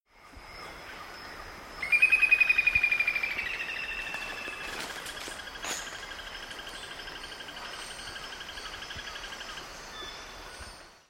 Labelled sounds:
Dusky Antbird (Cercomacroides tyrannina)
- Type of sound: song, with rattle
- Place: Rio Grande forest reserve, Bolívar, Venezuela
- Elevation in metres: 160
- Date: 2015-02-08 00:00